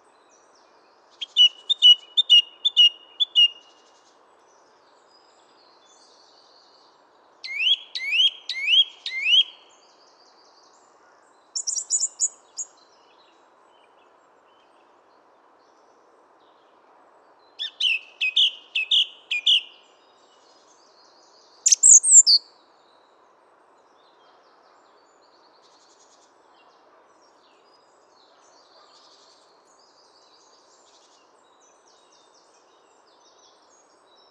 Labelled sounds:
Song Thrush (Turdus philomelos)
- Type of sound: song